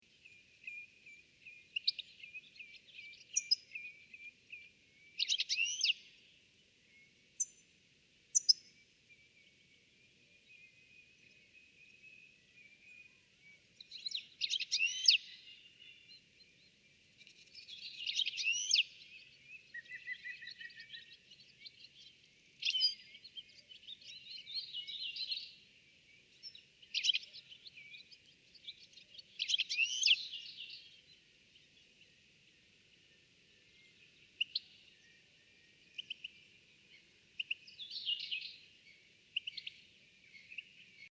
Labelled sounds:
European Goldfinch (Carduelis carduelis)